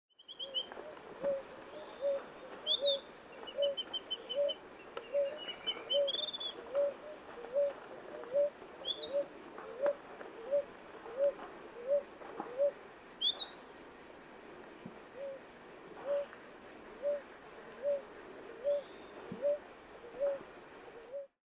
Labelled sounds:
Ruddy Ground Dove (Columbina talpacoti)
- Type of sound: song
- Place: Reserva Natural Gaia, Ibagué, Tolima, Colombia
- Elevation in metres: 1400
- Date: 2017-08-16 15:00